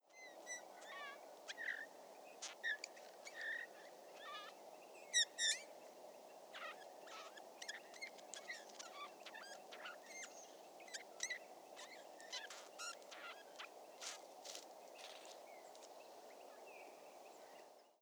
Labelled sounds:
Eurasian Bullfinch (Pyrrhula pyrrhula)
- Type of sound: song
- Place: Baggböle, Umeå, Västerbottens län, Sweden
- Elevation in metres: 10
- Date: 2019-02-07 12:30